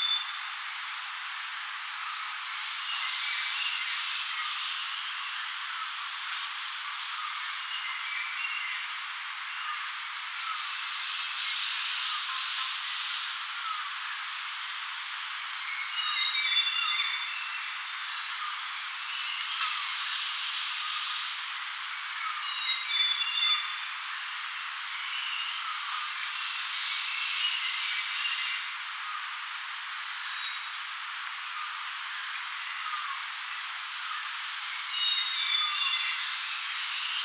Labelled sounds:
Swynnerton's Robin (Swynnertonia swynnertoni)
- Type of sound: song